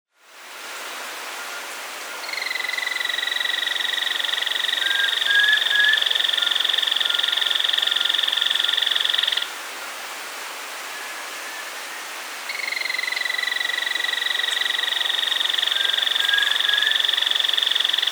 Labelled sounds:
Trilling Tapaculo (Scytalopus parvirostris)
- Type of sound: song
- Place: 'Siberia' NE of Empalme, Santa Cruz dept., Bolivia
- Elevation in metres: 2600
- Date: 2016-09-09 12:00